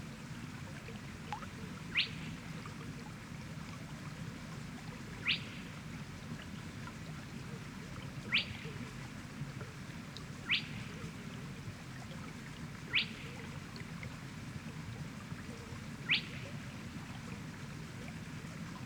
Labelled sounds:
Spotted Crake (Porzana porzana)
- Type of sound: song